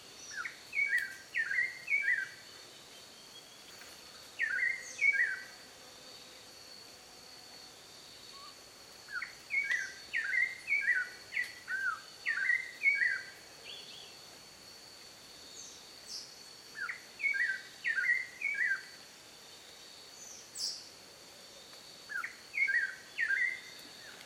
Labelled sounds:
Spectacled Thrush (Turdus nudigenis)
- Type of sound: song
- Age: adult
- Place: Foz do rio Sucupira, Porto Franco, Maranhão, Brazil
- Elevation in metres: 140
- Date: 2022-12-06 7:14
- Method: in the hand